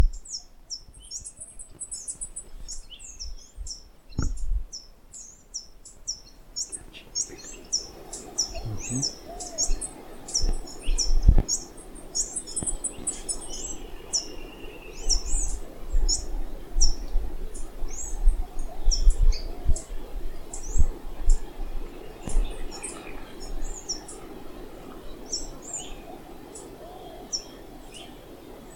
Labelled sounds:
Buff-throated Warbling Finch (Microspingus lateralis)
- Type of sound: call
- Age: adult
- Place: Itamonte, Minas Gerais, Brazil
- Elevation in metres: 2100
- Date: 2021-09-24 8:27